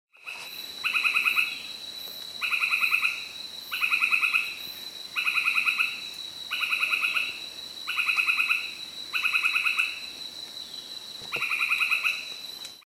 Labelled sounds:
White-crowned Tapaculo (Scytalopus atratus)
- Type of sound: call
- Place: Wildsumaco, 5km NW Guagua Sumaco, Napo, Ecuador
- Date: 2010-10-14